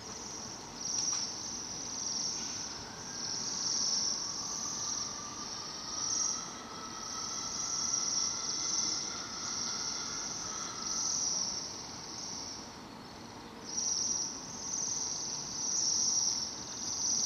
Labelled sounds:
Bohemian Waxwing (Bombycilla garrulus)